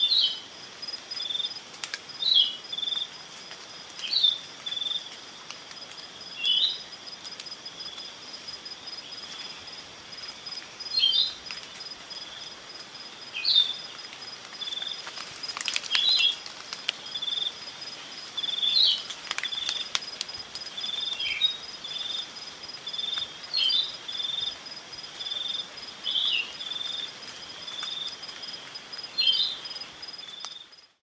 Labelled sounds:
Andean Solitaire (Myadestes ralloides)
- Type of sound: song